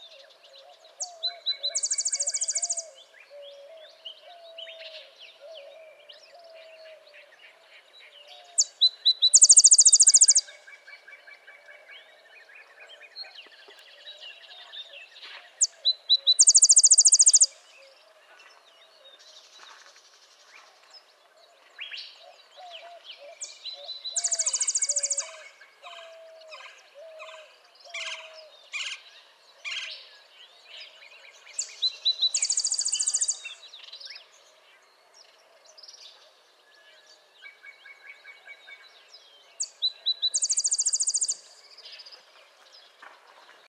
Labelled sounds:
Rufous-winged Sparrow (Peucaea carpalis)
- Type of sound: song